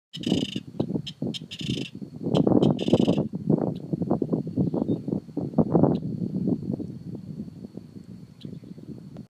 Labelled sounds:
Clapper Rail (Rallus crepitans)
- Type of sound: song
- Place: Milford, Sussex County, Delaware, United States
- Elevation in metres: 0
- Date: 2015-07-07 19:30